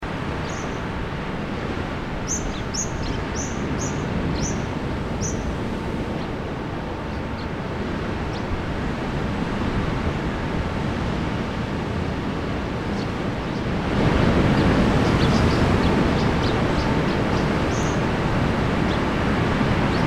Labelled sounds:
European Rock Pipit (Anthus petrosus)
- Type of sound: call
- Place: west of Telscombe Cliffs, United Kingdom
- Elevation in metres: 2
- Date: 2012-02-05 09:30
- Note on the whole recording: calls of several individuals. Noise from the sea spoil much of the recording - best notes are at the very end of this cut